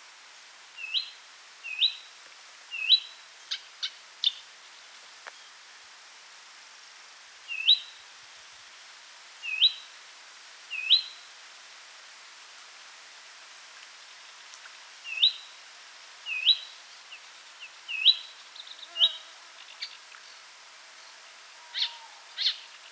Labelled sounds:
Marsh Warbler (Acrocephalus palustris)
- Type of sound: song